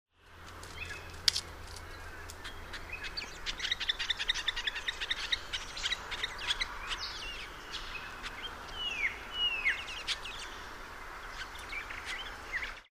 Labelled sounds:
White-browed Babbler (Pomatostomus superciliosus)
- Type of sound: call
- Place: One Eye State Forest, Heathcote, Victoria, Australia
- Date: 2023-10-15 14:00